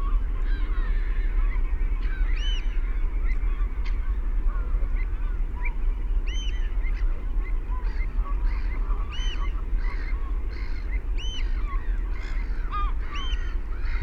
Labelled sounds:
Canada Goose (Branta canadensis)
- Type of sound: call